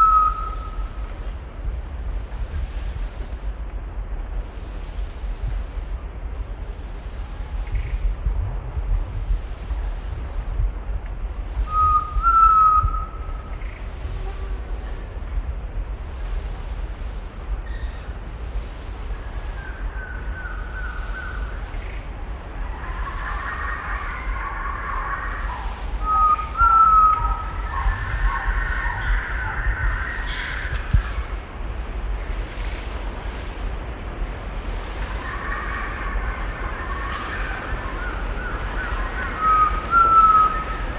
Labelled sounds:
Elusive Antpitta (Grallaria eludens)